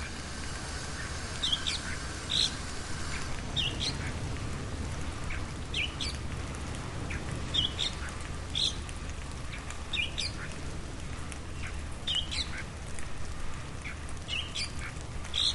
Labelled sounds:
San Cristobal Mockingbird (Mimus melanotis)
- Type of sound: song